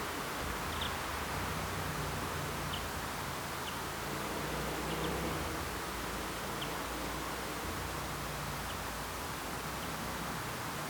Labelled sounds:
European Greenfinch (Chloris chloris)
- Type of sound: nocturnal flight call
- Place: Amersfoort, Amersfoort, Utrecht, Netherlands
- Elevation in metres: 30
- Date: 2020-03-07 23:20